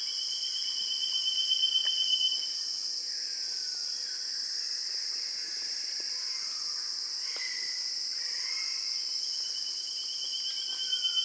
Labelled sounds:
Frilled Monarch (Arses telescopthalmus)
- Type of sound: song